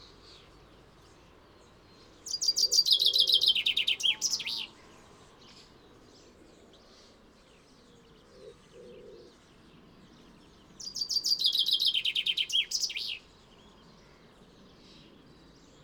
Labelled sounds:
Common Chaffinch (Fringilla coelebs)
- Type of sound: song
- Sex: male
- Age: adult
- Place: Marigny-le-Cahouët, Côte-d'Or, Bourgogne-Franche-Comté, France
- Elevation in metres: 320
- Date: 2018-07-08 07:50